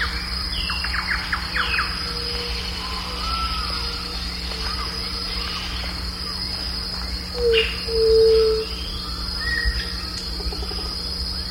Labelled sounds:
White-tipped Dove (Leptotila verreauxi)
- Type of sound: song